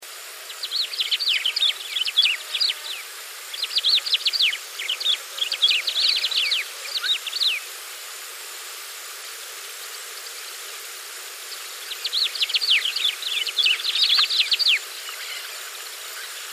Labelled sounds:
Black-throated Saltator (Saltatricula atricollis)
- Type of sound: song
- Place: Margens da TO-134, Darcinópolis, State of Tocantins, Brazil
- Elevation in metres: 340
- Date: 2009-05-13 07:00